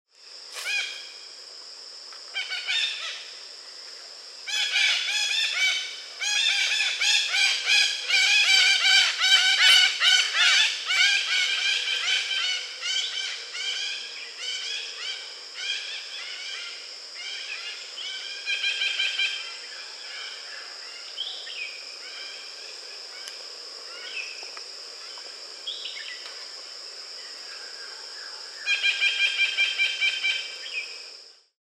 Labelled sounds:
Red-breasted Parakeet (Psittacula alexandri)
- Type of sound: call
- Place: Road to Chidya Tapu, South Andaman County, Andaman and Nicobar Islands, India
- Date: 2017-04-21 17:00